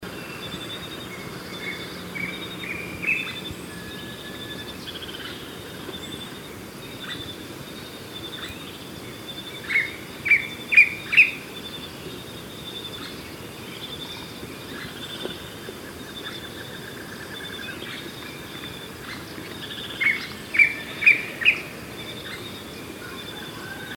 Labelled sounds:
Black Antbird (Cercomacroides serva)
- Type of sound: song
- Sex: male
- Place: Zamora-Chinchipe: 3 km E Paquisha, Ecuador
- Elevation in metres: 980
- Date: 1990-09-24